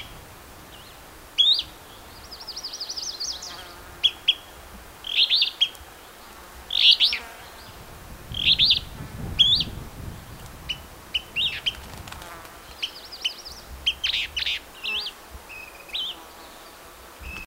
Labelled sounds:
Alder Flycatcher (Empidonax alnorum)